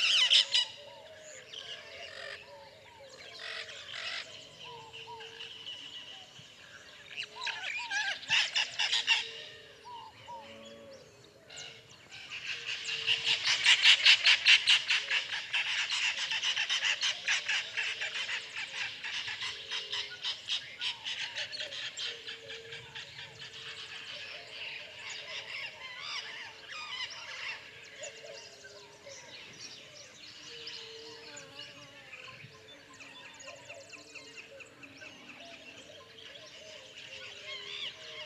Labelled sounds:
White-fronted Amazon (Amazona albifrons)
- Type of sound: call